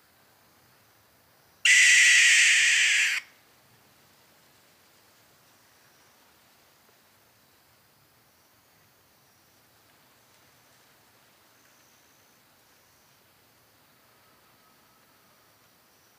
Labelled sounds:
American Barn Owl (Tyto furcata)
- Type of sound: alarm call